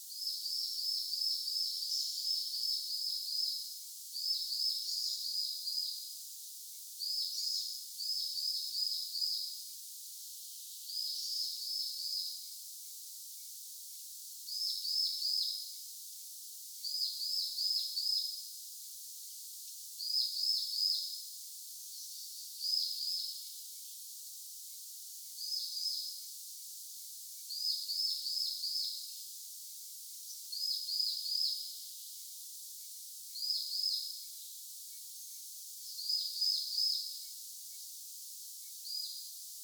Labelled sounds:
Red-capped Forest Warbler (Artisornis metopias)
- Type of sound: call
- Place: Dibililo camp, Mafwemiro forest, Mpwapwa, Dodoma Region, Tanzania
- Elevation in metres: 1972
- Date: 2019-06-07 08:34